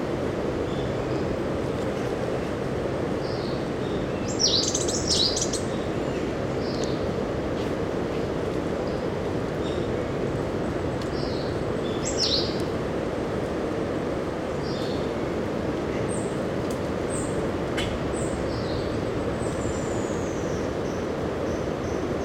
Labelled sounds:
Lesser Greenlet (Pachysylvia decurtata)
- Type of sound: call